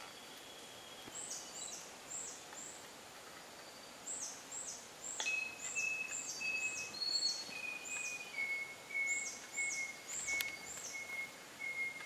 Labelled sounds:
White-chinned Sapphire (Chlorestes cyanus)
- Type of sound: call
- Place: Feliz Natal, Fazenda Bahia, Mato Grosso, Brazil
- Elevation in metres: 360
- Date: 2023-02-22 11:43